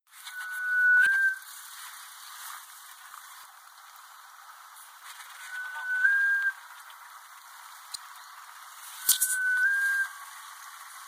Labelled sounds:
Sunbittern (Eurypyga helias)
- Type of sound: song
- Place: Cristalino Jungle Lodge, MT, Brazil
- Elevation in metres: 260
- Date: 2017-08-26 07:00
- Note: High pass filter and noise reduction used